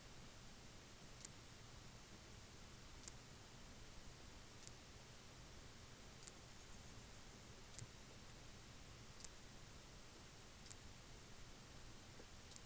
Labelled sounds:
Speckled Bush-cricket (Leptophyes punctatissima)